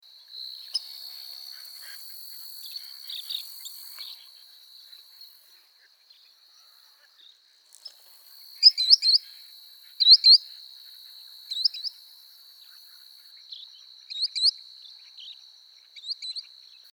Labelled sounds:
Solitary Sandpiper (Tringa solitaria)
- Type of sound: call
- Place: Whitewater Draw WA, near McNeal, Cochise Co, Arizona, United States
- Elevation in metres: 1200
- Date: 2022-09-18 17:18
- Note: single bird calling, a chink at the start followed by the longer calls, Least Sandpiper in between; interval shortened at 0:13 for a bit more